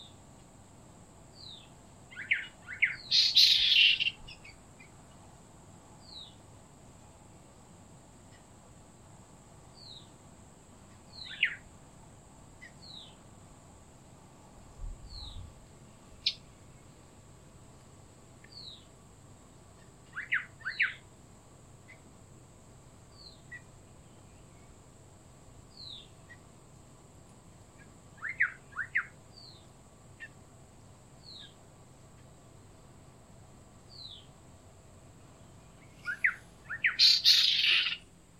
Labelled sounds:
Pin-striped Tit-Babbler (Mixornis gularis)
- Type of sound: song
- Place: Hin Tok, Mueang Nakhon Si Thammarat District, Chang Wat Nakhon Si Thammarat, Thailand
- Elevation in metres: 950
- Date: 2020-12-12 07:00